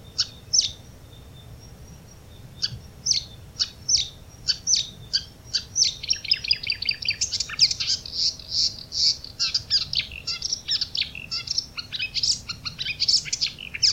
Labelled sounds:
Marsh Warbler (Acrocephalus palustris)
- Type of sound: song